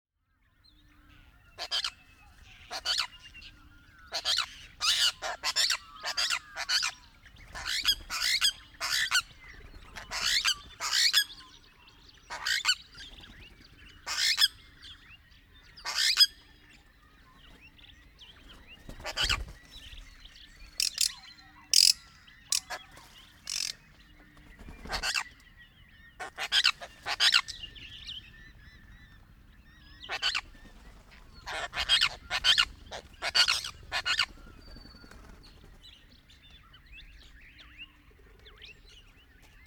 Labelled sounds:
Apostlebird (Struthidea cinerea)
- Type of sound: call
- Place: Yathong Nature Reserve, Eastern Boundary, New South Wales, Australia
- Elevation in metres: 190
- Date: 2021-10-06 08:00